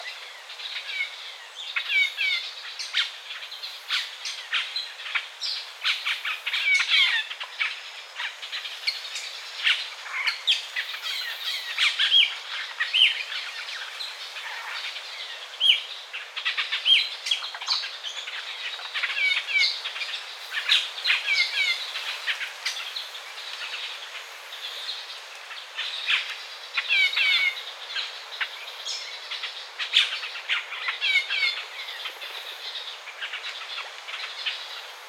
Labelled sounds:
Velvet-fronted Grackle (Lampropsar tanagrinus)
- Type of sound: call, duet, song, subsong
- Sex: female, male
- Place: Guarayos, Departamento de Santa Cruz, Bolivia
- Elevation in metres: 260
- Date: 2021-05-03 09:59
- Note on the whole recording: feeding group in dense riverine forest